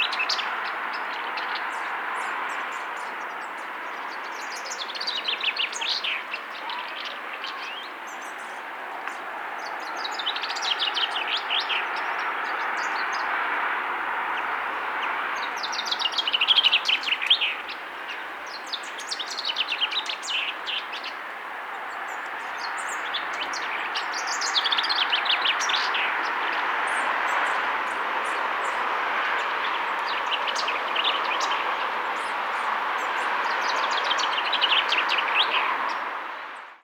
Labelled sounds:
Common Chaffinch (Fringilla coelebs)
- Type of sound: plastic song